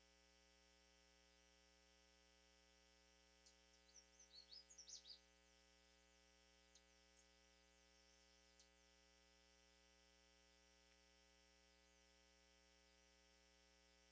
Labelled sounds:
Canada Warbler (Cardellina canadensis)
- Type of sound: song